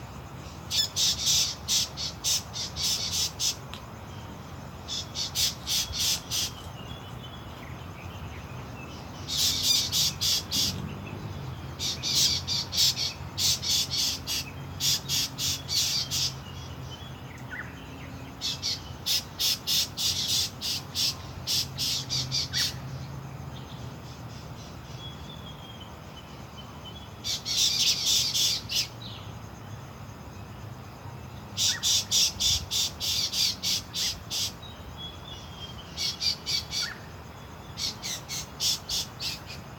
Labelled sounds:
Brown Honeyeater (Lichmera indistincta)
- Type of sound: dawn song